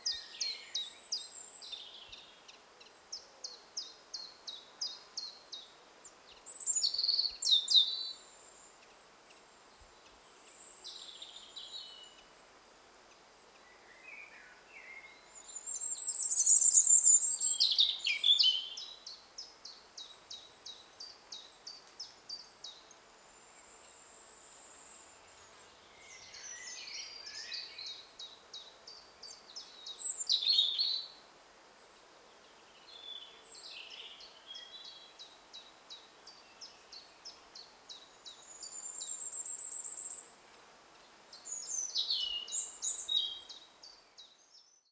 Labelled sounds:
European Robin (Erithacus rubecula)
- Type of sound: song